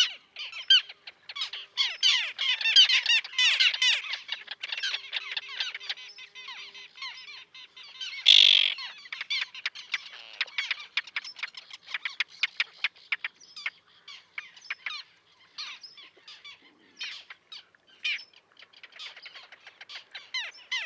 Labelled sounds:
Common Tern (Sterna hirundo)
- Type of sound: alarm call